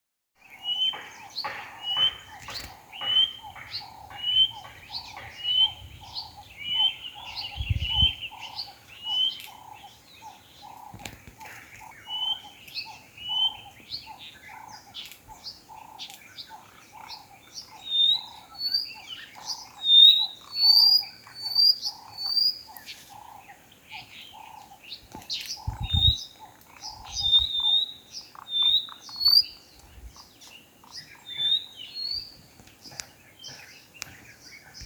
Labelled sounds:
Eastern Black-headed Batis (Batis minor)
- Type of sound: call
- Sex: female, male
- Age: adult
- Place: Ushongo Mabaoni, Pangani, Mkoa wa Tanga, Tanzania
- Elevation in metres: 10
- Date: 2021-11-30 09:30